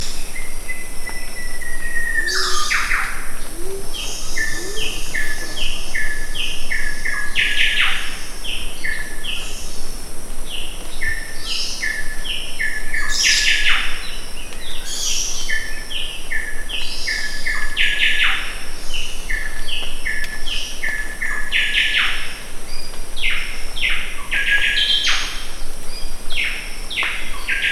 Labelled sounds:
Oriole Whistler (Pachycephala orioloides)
- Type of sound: song
- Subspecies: centralis
- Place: Road below Imbu Rano Lodge, Kolombangara, New Georgia Group, Western Province, Solomon Islands
- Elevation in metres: 260
- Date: 2012-07-16 06:50